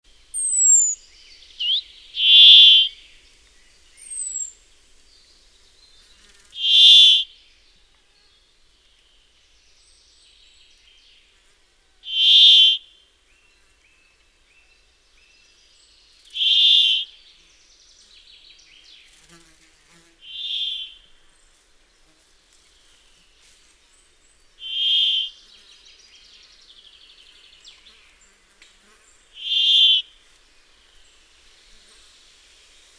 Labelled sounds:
Brambling (Fringilla montifringilla)
- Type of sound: alarm call, song
- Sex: male
- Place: Leoncin, Poland
- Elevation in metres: 80
- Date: 2014-06-09 12:00
- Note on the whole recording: Unusual territorial bird in Poland showing breeding behaviour in proper environment. All sounds - also alarm/sounds like mimicry belong to one bird